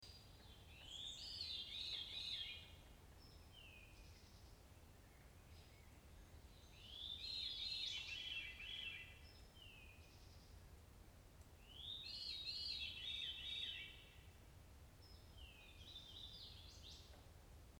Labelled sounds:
Veery (Catharus fuscescens)
- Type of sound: song
- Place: Chautauqua Gorge State Forest (near Mayville), Chautauqua County, New York, United States
- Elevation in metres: 500
- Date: 2018-06-15 20:30
- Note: Subtle low-pass to reduce noise. Hardwood forest in Western NY state - Veery was up in a tree. Recorded in stereo ORTF with Rode M5 matched pair and mix-pre 6 @ 96 kHz 24 bit - compressed to 48 kHz 16 bit MP3 for upload